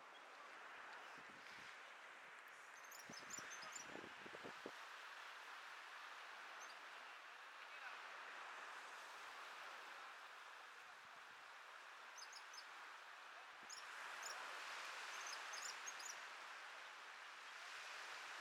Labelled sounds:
Cattle Tyrant (Machetornis rixosa)